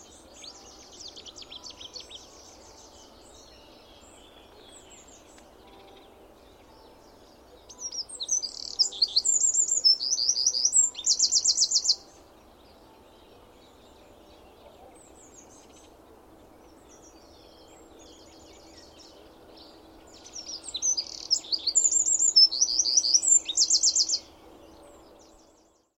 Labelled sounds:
Eurasian Wren (Troglodytes troglodytes)
- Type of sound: song